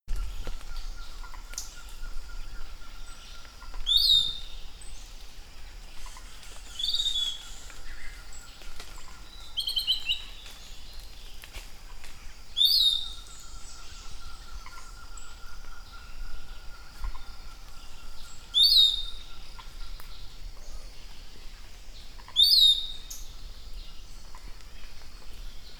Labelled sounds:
Piratic Flycatcher (Legatus leucophaius)
- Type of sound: song
- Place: Botanical Garden UFJF (near Juiz de Fora), Juiz de Fora, Minas Gerais, Brazil
- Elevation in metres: 700
- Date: 2019-10-26 08:11